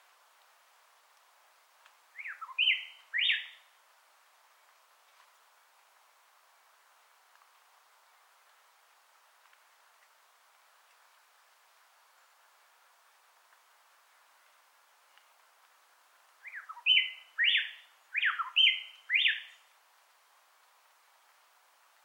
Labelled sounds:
Plain-tailed Wren (Pheugopedius euophrys)
- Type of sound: song
- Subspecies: longipes
- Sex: female
- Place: Baeza, Quijos, Napo, Ecuador
- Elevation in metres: 2500
- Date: 2016-02-01 11:30